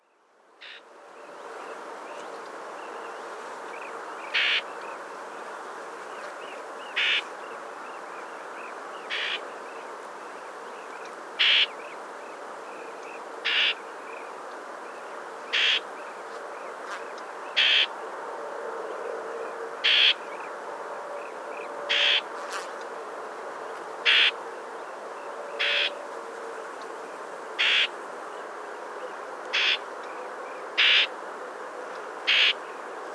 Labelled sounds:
Common Whitethroat (Curruca communis)
- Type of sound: call
- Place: Siyazan, Azerbaijan
- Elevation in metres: -30
- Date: 2017-10-06 09:00